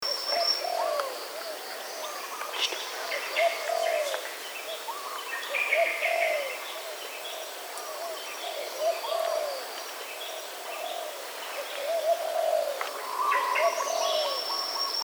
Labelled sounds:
Spotted Dove (Spilopelia chinensis)
- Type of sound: song
- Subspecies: tigrina
- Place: Bali Barat NP, Gerokgak, Kabupaten Buleleng, Bali, Indonesia
- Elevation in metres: 40
- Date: 2017-08-25 06:43